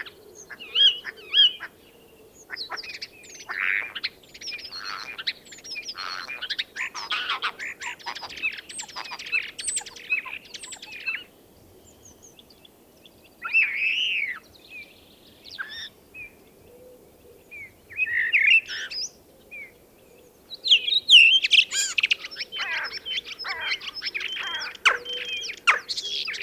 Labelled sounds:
Common Starling (Sturnus vulgaris)
- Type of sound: song